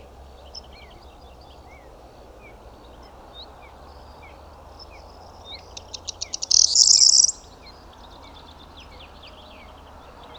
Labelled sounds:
Corn Bunting (Emberiza calandra)
- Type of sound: song